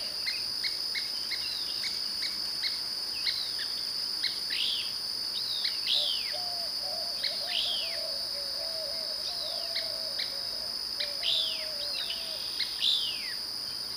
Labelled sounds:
Couch's Kingbird (Tyrannus couchii)
- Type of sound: song